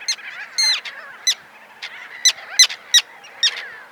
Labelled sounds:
Common Tern (Sterna hirundo)
- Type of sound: call, flight call
- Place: Lansargues, Hérault, Occitanie, France
- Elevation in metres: 0
- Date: 2017-06-11 06:30